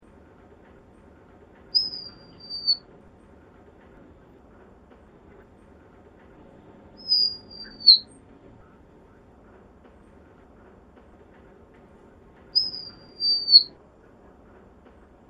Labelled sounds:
Broad-winged Hawk (Buteo platypterus)
- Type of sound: call
- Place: Avenida Tupiniquins, 88-130 (near São Vicente), São Vicente, São Paulo, Brazil
- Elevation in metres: 10
- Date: 2023-06-18 07:30
- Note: In front of a rented apartment